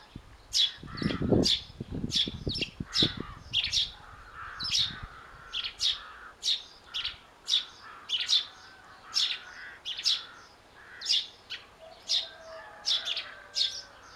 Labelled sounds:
Eurasian Tree Sparrow (Passer montanus)
- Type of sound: song